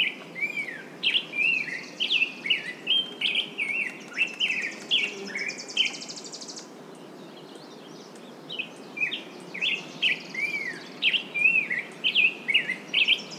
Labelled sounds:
Black-headed Grosbeak (Pheucticus melanocephalus)
- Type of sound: song